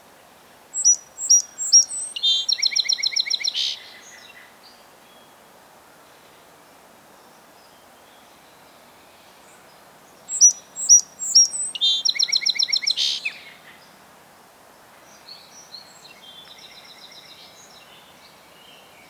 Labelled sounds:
Song Sparrow (Melospiza melodia)
- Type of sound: song